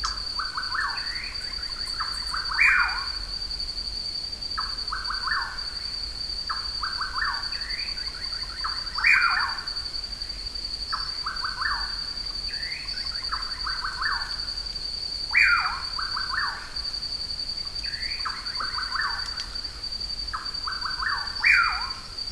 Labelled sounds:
Pauraque (Nyctidromus albicollis)
- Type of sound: song